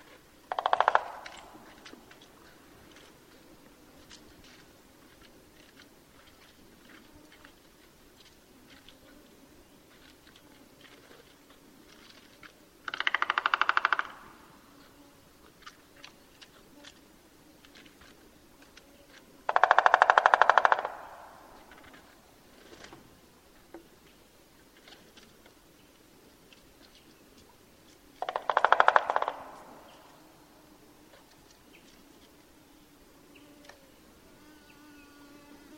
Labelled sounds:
Eurasian Three-toed Woodpecker (Picoides tridactylus)